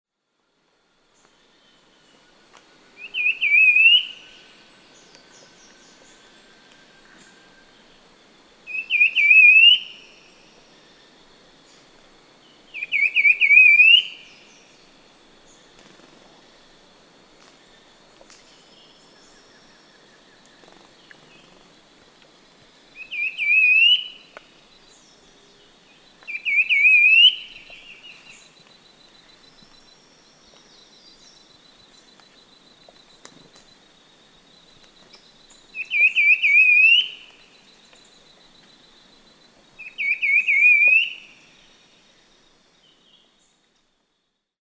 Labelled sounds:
Rufous-browed Peppershrike (Cyclarhis gujanensis)
- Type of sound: canto
- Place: Pindobas IV, Conceicao do Castelo-ES, Espírito Santo, Brazil
- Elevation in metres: 1060
- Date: 2017-07-14 08:55